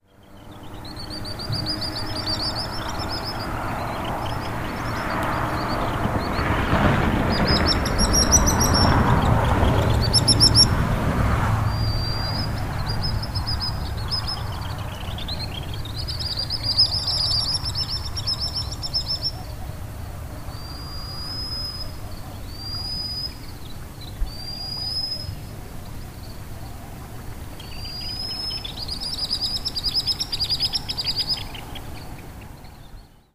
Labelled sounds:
Common Sandpiper (Actitis hypoleucos)
- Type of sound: alarm call, call
- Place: Hilf - water treatment plant, Oman
- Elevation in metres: 10
- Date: 2014-10-04 08:00
- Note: Several birds calling from perches and whilst flying around a small, shaded pool in water treatment plant